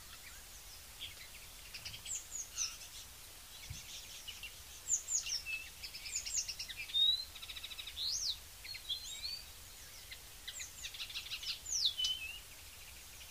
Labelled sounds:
Common Linnet (Linaria cannabina)